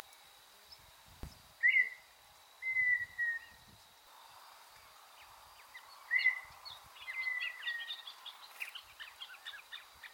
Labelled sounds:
Red-winged Tinamou (Rhynchotus rufescens)
- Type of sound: song
- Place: Estrada da Caixa d'Agua, Chapada dos Guimarães, Mato Grosso, Brazil
- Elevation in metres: 700
- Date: 2019-09-28 08:30